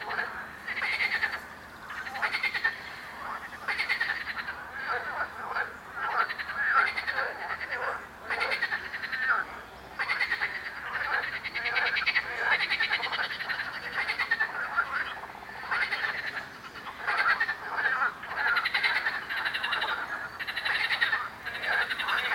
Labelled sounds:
Marsh Frog (Pelophylax ridibundus)